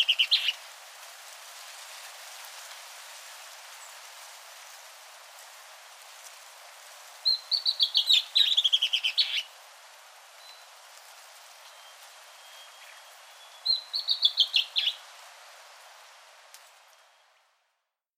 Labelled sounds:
Bertoni's Antbird (Drymophila rubricollis)
- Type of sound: song